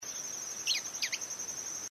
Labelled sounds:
Darwin's Flycatcher (Pyrocephalus nanus)
- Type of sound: call
- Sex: male
- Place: highlands of Santa Cruz, Galapagos, Ecuador
- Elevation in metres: 700
- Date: 2018-03-28 10:00
- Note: Editado por Cristian el “Pupis” Poveda